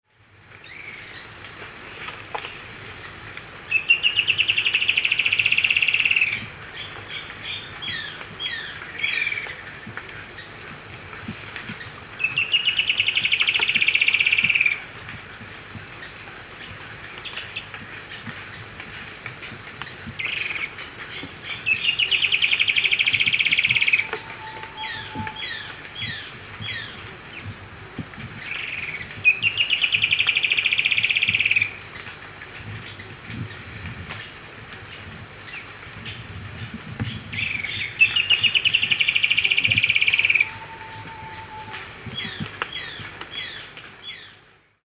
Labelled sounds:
Pygmy Antwren (Myrmotherula brachyura)
- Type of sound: song
- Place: Napo: Campococha area, Ecuador
- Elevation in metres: 640
- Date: 1995-12-27 09:20